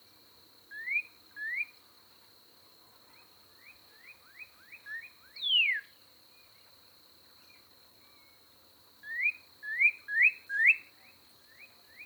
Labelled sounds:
Northern Cardinal (Cardinalis cardinalis)